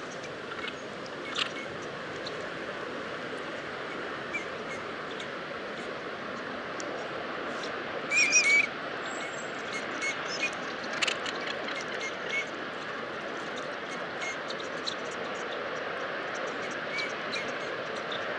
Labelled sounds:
Eurasian Teal (Anas crecca)
- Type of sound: call